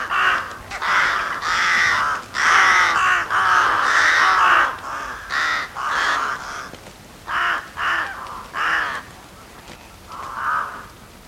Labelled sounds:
Rook (Corvus frugilegus)
- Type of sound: call